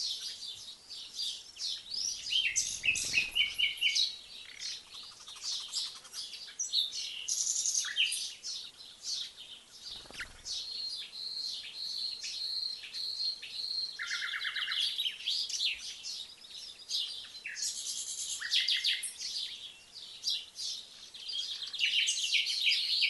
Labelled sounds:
House Sparrow (Passer domesticus)